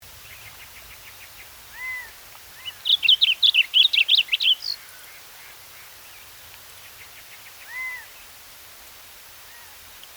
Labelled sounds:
Blue Grosbeak (Passerina caerulea)
- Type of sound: call, song
- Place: Ash Meadows NWR-Point of Rocks, Nye County, Nevada, United States
- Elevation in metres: 700
- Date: 2018-05-16 06:30